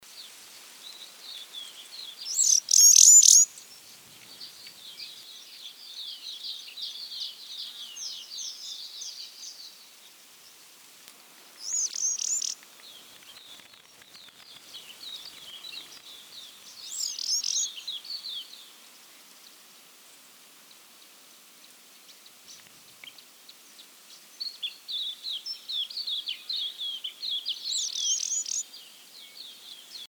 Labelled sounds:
Fiscal Flycatcher (Melaenornis silens)
- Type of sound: song
- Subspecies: silens
- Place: Kwaa ttu camp, Swartland Local Municipality, West Coast DC, Western Cape, South Africa
- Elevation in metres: 80
- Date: 2019-10-20 12:01